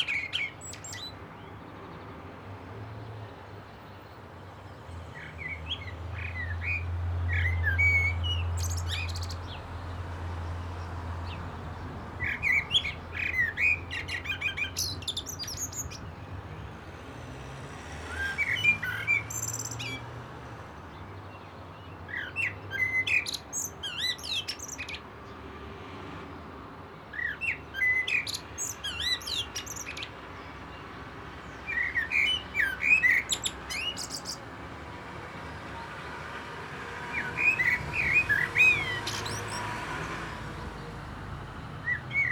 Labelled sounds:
Common Blackbird (Turdus merula)